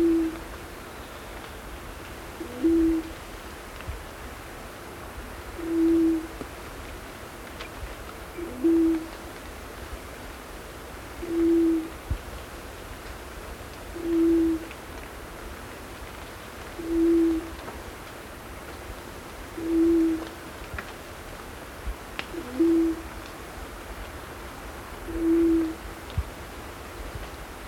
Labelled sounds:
White-throated Quail-Dove (Zentrygon frenata)
- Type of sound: song